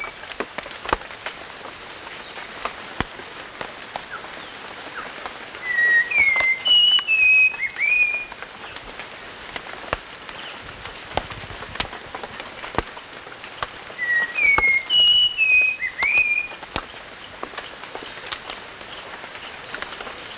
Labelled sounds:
Spot-winged Thrush (Geokichla spiloptera)
- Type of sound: song